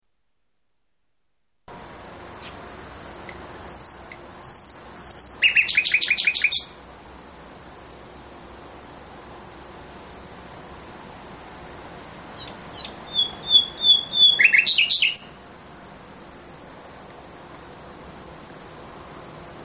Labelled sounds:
Common Nightingale (Luscinia megarhynchos)
- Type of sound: song
- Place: Stuttgart Hedelfingen, Germany
- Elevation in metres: 280
- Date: 2009-05-04 23:00